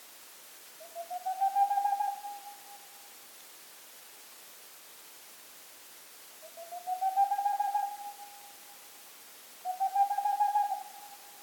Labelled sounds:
Boreal Owl (Aegolius funereus)
- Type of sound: song